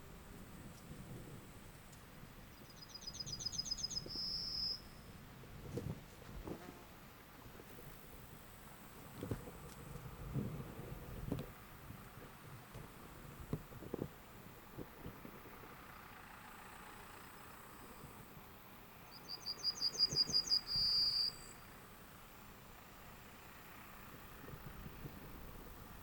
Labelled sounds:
Yellowhammer (Emberiza citrinella)
- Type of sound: song
- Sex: male
- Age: adult
- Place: Gmina Wyrzysk (near Żuławka), Powiat pilski, Wielkopolskie, Poland
- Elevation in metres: 50
- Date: 2020-07-24 13:30
- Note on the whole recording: Meadows in big river valley with trees. Bird singing from the birch top. Recorder Zoom H1N. No edit